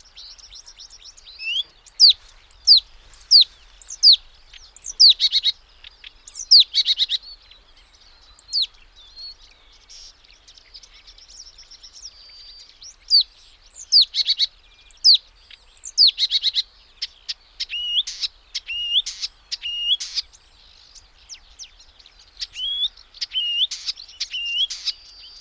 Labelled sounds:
Blyth's Reed Warbler (Acrocephalus dumetorum)
- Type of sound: song